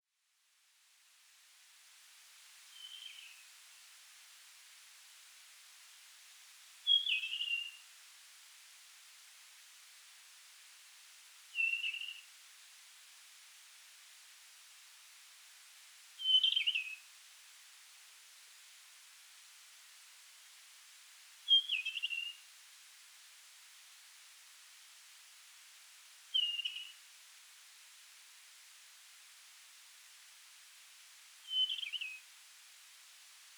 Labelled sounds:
Desert Wheatear (Oenanthe deserti)
- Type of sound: song
- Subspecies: oreophila
- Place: Alichur, Вилояти Мухтори Кӯҳистони Бадахшон, Tajikistan
- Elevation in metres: 3950
- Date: 2022-06-17 02:30